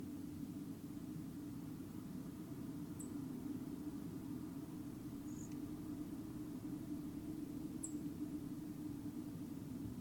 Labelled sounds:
Song Thrush (Turdus philomelos)
- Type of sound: nocturnal flight call
- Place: Ireland (near Waterford), Kilkenny, County Kilkenny, Ireland
- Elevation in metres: 40
- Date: 2020-10-22 03:31
- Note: Two Song Thrush calls separated by a Blackbird call